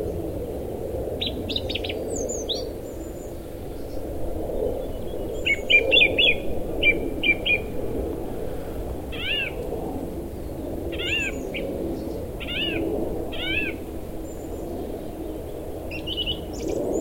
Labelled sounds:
Song Thrush (Turdus philomelos)
- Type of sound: song